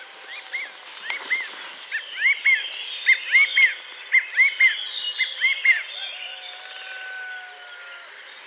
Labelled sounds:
California Quail (Callipepla californica)
- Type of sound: song
- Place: Aghione, Haute-Corse, Corse, France
- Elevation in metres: 70
- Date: 2019-04-07 06:30